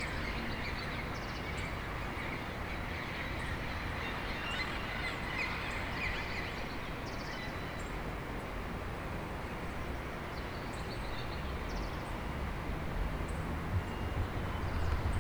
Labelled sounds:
Orange-winged Amazon (Amazona amazonica)
- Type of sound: flight call